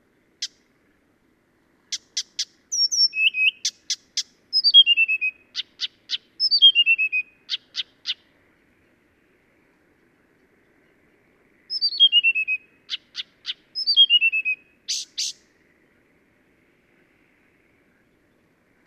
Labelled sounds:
Blyth's Reed Warbler (Acrocephalus dumetorum)
- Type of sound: song